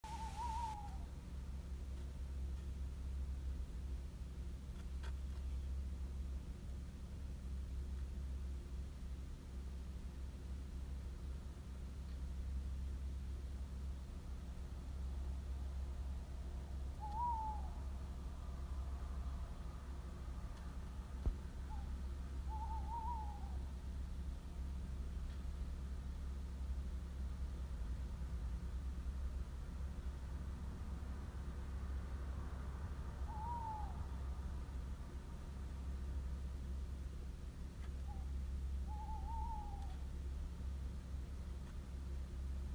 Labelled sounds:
Tawny Owl (Strix aluco)
- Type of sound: call
- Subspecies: sylvatica
- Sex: female
- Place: Suffolk Coastal District (near Dunwich), Suffolk, England, United Kingdom
- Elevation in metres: 20
- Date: 2018-05-28 23:00